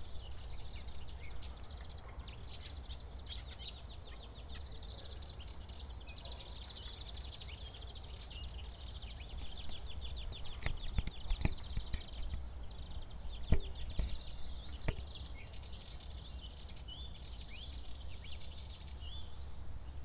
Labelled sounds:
Sardinian Warbler (Curruca melanocephala)
- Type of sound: song